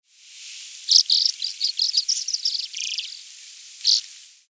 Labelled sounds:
Chilean Swallow (Tachycineta leucopyga)
- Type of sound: song
- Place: Chile Reserva Cartagena, Cartagena, V Region, Chile
- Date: 2006-09-23